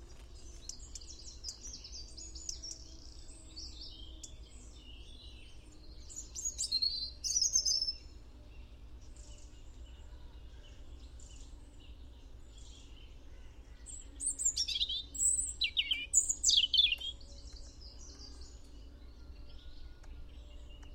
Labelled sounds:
European Robin (Erithacus rubecula)
- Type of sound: song